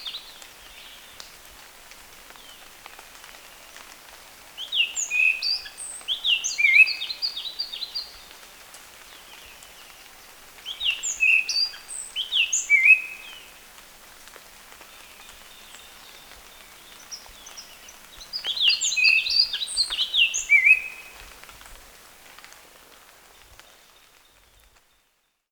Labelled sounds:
Orange Ground Thrush (Geokichla gurneyi)
- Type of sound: song